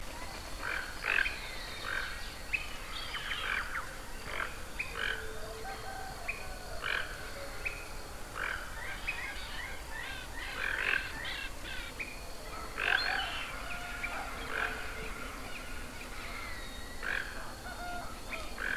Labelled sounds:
Toco Toucan (Ramphastos toco)
- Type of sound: song
- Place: Transpantaneira, Mato Grosso, Brazil
- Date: 2005-08-02 06:00
- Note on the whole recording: ID certainty 100%. (Archiv. tape 379 side B track 9 seq. A)